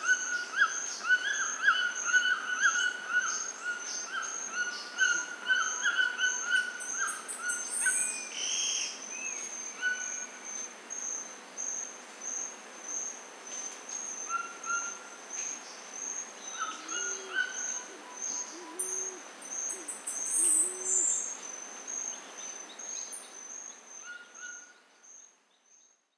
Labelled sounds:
Pectoral Sparrow (Arremon taciturnus)
- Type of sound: song